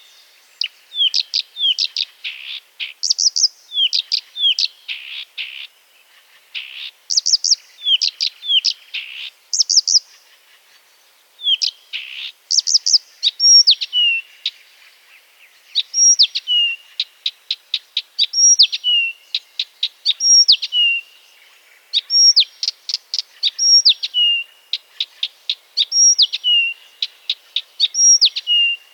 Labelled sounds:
Blyth's Reed Warbler (Acrocephalus dumetorum)
- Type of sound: song